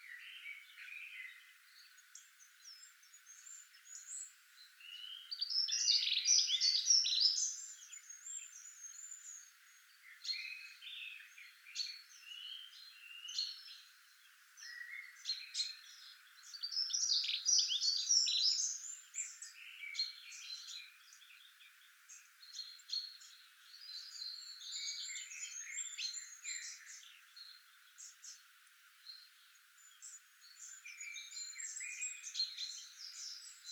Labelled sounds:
Dunnock (Prunella modularis)
- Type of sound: song